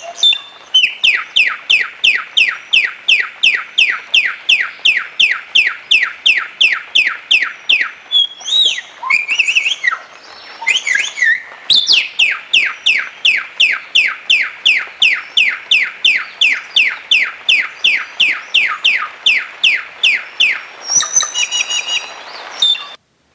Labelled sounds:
Bare-throated Whistler (Pachycephala nudigula)
- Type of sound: song